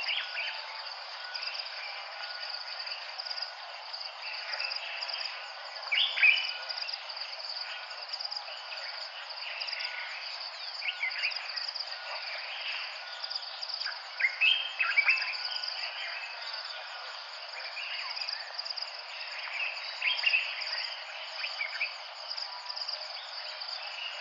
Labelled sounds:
Dark-capped Bulbul (Pycnonotus tricolor)